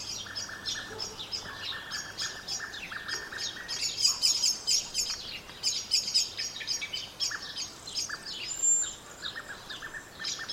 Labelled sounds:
Common Blackbird (Turdus merula)
- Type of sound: begging call
- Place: Monte Calvário, Vila Praia de Âncora, Caminha, Viana do Castelo, Portugal
- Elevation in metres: 100
- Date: 2023-04-15 11:30